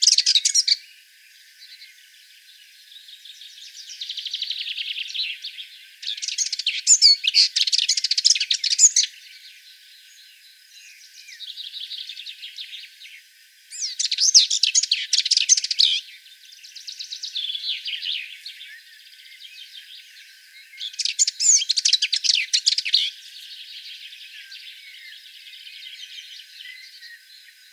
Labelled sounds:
Eastern Subalpine Warbler (Curruca cantillans)
- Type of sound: song